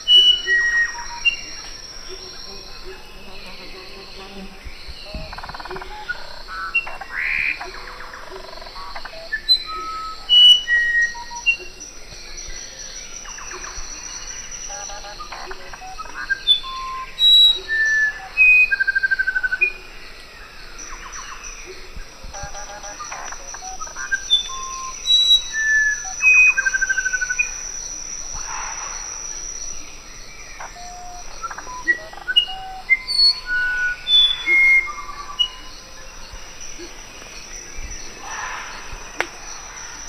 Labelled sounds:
Musician Wren (Cyphorhinus arada)
- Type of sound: song